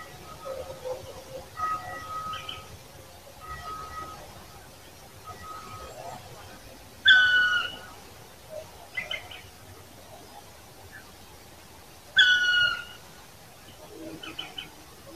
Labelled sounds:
Black Woodpecker (Dryocopus martius)